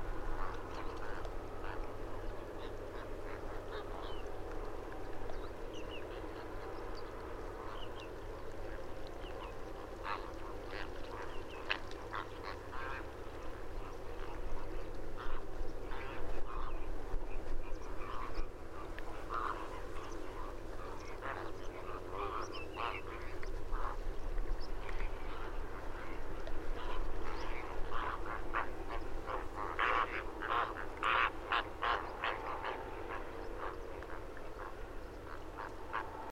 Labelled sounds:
Greater Flamingo (Phoenicopterus roseus)
- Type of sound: call